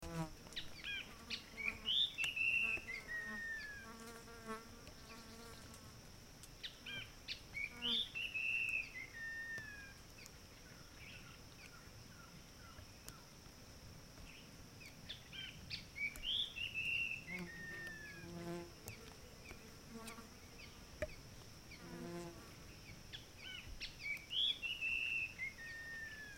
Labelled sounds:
Rufous-headed Parrotbill (Psittiparus bakeri)
- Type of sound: song
- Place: Muang Hiam, Houaphanh Province, Laos
- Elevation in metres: 750
- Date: 2014-03-17 08:02